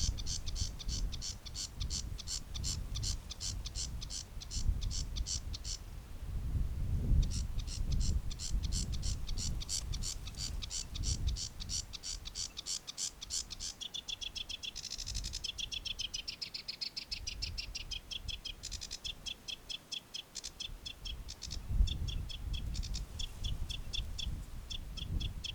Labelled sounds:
Sedge Warbler (Acrocephalus schoenobaenus)
- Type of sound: song